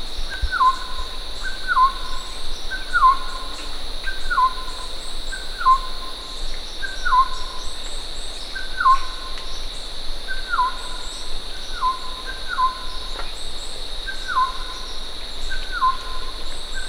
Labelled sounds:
Philippine Oriole (Oriolus steerii)
- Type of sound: song